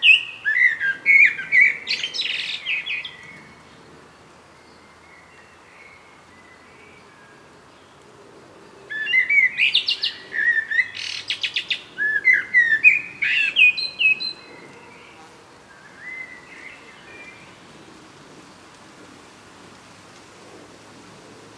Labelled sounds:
Common Blackbird (Turdus merula)
- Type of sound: song